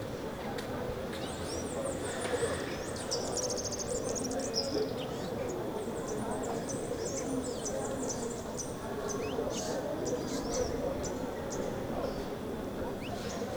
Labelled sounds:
Bananaquit (Coereba flaveola)